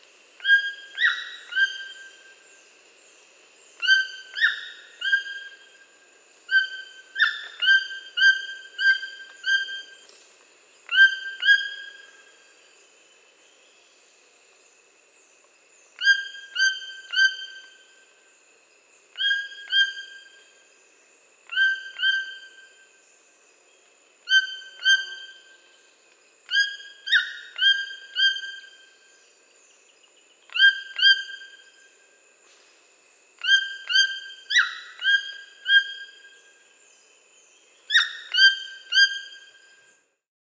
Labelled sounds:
White-throated Toucan (Ramphastos tucanus)
- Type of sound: song